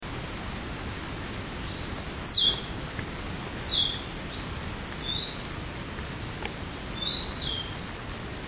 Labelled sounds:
Micronesian Starling (Aplonis opaca)
- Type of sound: call
- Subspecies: aenea
- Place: Alamagan, Micronesia
- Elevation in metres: 90
- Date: 2010-05-23 00:00